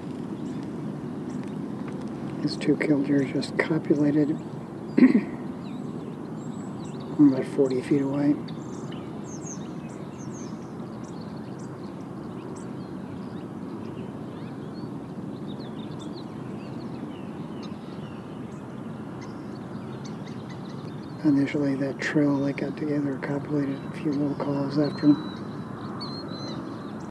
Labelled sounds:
Killdeer (Charadrius vociferus)
- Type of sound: call